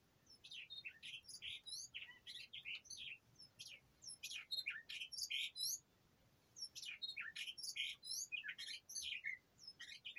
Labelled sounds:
Blue Rock Thrush (Monticola solitarius)
- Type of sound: song
- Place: Terra Alta (near Batea), Tarragona, Catalunya, Spain
- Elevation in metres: 220
- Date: 2023-03-17 10:00